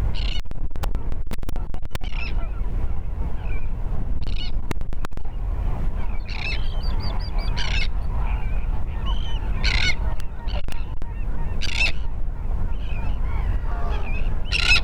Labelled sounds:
Sandwich Tern (Thalasseus sandvicensis)